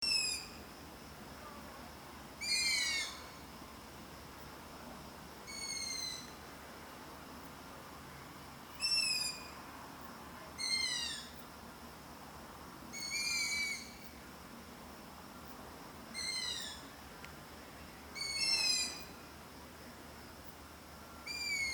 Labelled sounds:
Long-eared Owl (Asio otus)
- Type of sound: begging call
- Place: Alfonsine, Provincia di Ravenna, Emilia-Romagna, Italy
- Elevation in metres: 6
- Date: 2017-07-27 23:30